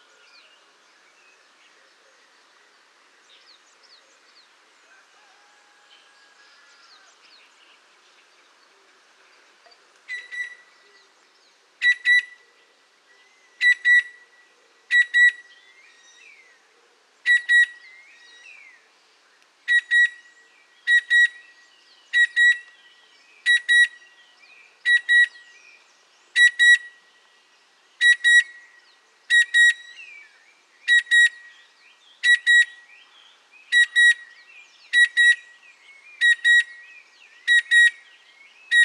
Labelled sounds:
Chestnut-winged Cuckoo (Clamator coromandus)